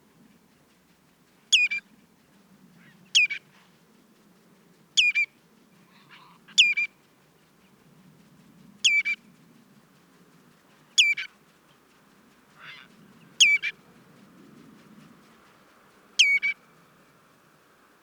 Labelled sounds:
Common Redshank (Tringa totanus)
- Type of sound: call
- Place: Hyllekrog, Denmark
- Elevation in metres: 0
- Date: 2010-08-17 20:06